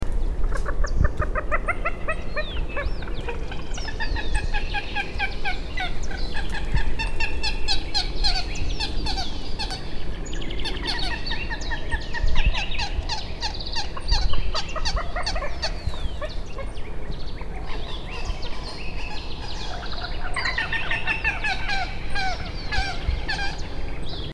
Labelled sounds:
Common Gallinule (Gallinula galeata)
- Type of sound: call
- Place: Cerro de la Conejera (Bogota), Colombia
- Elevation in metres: 2600
- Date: 2008-02-22 17:10
- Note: Near Bogota. Hmmm...a swamp with Moorhens, just like home!